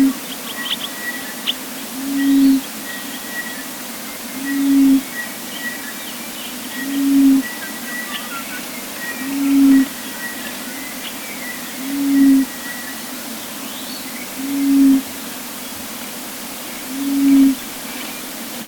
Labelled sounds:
Common Bronzewing (Phaps chalcoptera)
- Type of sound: call